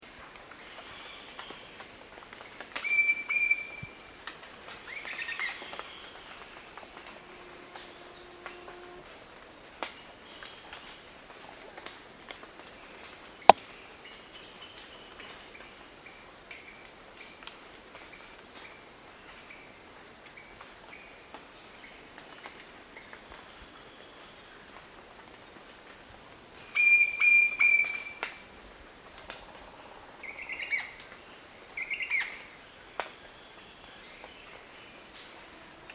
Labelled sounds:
Ringed Woodpecker (Celeus torquatus)
- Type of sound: call
- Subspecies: torquatus
- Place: Gran Sabana, Bolívar, Venezuela
- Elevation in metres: 1000
- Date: 2011-06-30 06:49
- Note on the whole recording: Bird calling nearby in forest, but not seen; series of 2 to 3 equal KLEE notes (series spacing variable up to 24s); plus whinnying calls also apparently from this species (present before and after playback). Evidence of presence here. ssp based on location, not verified